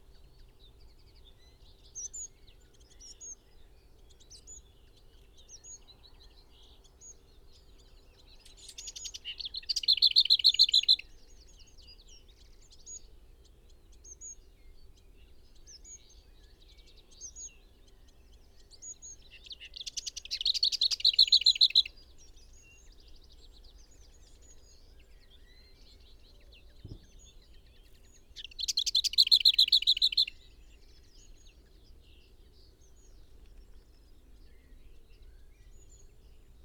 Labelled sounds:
Lesser Whitethroat (Curruca curruca)
- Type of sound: song